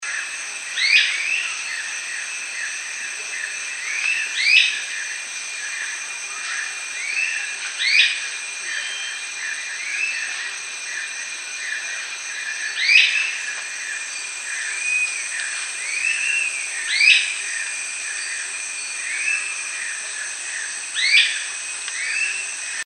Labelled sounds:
Great Crested Flycatcher (Myiarchus crinitus)
- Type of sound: call
- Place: RNA El Paujil, Serrania de las Quinchas, Santander, Colombia
- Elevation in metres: 200
- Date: 2007-02-01 17:22